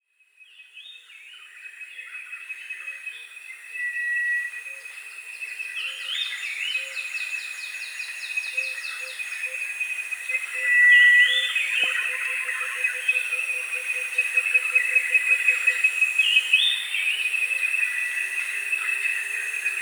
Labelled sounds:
Brown Illadopsis (Illadopsis fulvescens)
- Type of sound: song
- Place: Gola Rainforest NP, Sierra Leone
- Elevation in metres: 280
- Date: 2023-02-04 07:30